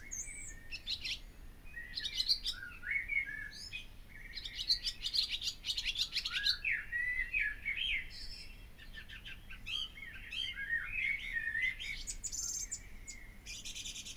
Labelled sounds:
Barn Swallow (Hirundo rustica)
- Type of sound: song